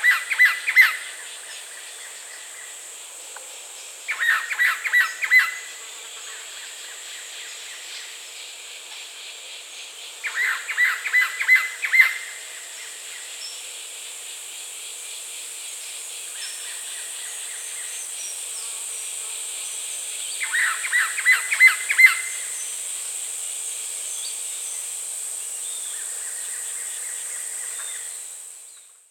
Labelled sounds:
Buff-breasted Paradise Kingfisher (Tanysiptera sylvia)
- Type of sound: song